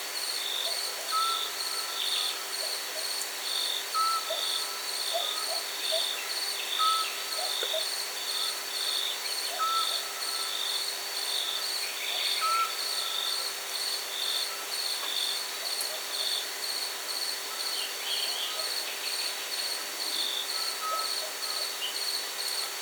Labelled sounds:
Eurasian Scops Owl (Otus scops)
- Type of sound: song